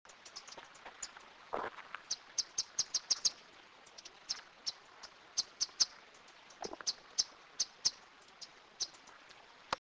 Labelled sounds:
Rufous-capped Warbler (Basileuterus rufifrons)
- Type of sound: call
- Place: Panuco Road, Sinaloa, Mexico
- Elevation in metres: 650
- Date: 2008-11-28 9:30
- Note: agitated repeated call notes